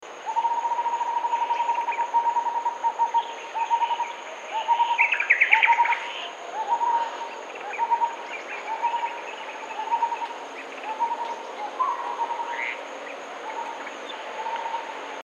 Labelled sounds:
Lineated Barbet (Psilopogon lineatus)
- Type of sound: song
- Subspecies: lineatus
- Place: Gerokgak, Kabupaten Buleleng, Bali, Indonesia
- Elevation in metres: 20
- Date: 2017-08-23 17:34